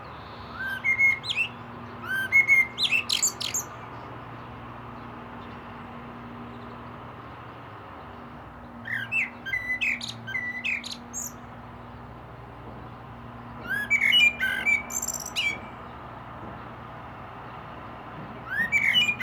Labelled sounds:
Common Blackbird (Turdus merula)
- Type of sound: song